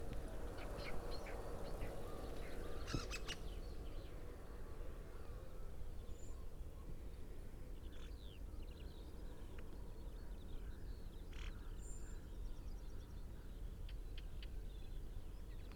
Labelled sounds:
Ring Ouzel (Turdus torquatus)
- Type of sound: call, song
- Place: Great Britain (near Helperthorpe), North Yorkshire, England, United Kingdom
- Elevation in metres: 80
- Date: 2019-04-03 08:50
- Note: Ring Ouzel ..? call ... not filtered ... parabolic ... background noise ... bit of a first in many ways ...?